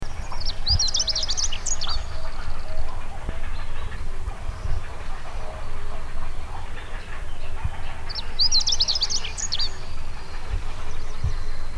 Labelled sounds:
Chestnut-eared Bunting (Emberiza fucata)
- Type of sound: song
- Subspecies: fucata
- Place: Honghe National Nature Reserve, Heilongjiang, China
- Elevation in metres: 90
- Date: 2012-07-01 04:30